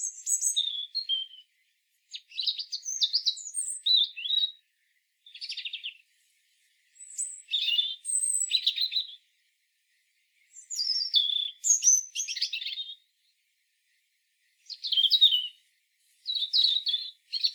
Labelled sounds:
European Robin (Erithacus rubecula)
- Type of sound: song